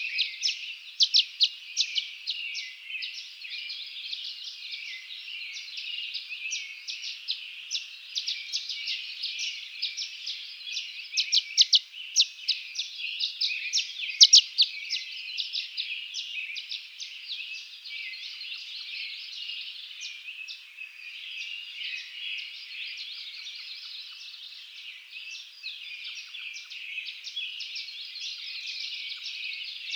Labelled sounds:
Violet-green Swallow (Tachycineta thalassina)
- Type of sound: flight call